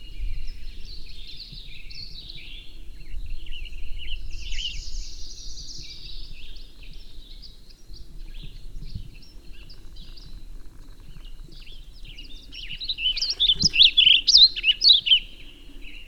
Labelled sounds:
Warbling Vireo (Vireo gilvus)
- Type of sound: song
- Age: adult
- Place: Southwest fork of Deadman's Canyon, Ruby Mountains, Elko County, Nevada, United States
- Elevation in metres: 1970
- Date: 2022-06-14 07:00
- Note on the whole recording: Bird singing in a mixed woodland of Pinyon Pine, Utah Juniper, and Mountain Mahogany with a shrub understory